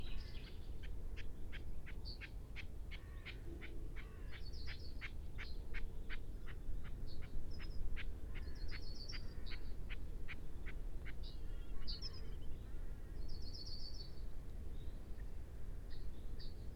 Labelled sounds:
Red-legged Partridge (Alectoris rufa)
- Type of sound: call, flight call
- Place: Ryedale District (near West Lutton), North Yorkshire, England, United Kingdom
- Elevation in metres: 110
- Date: 2016-02-21 08:22
- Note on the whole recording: Red-legged partridge call/song ... not filtered ... parabolic ... background noise